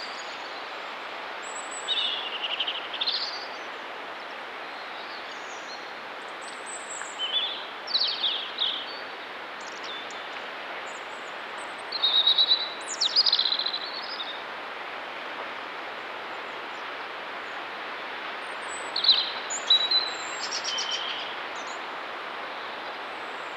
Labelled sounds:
European Robin (Erithacus rubecula)
- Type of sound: song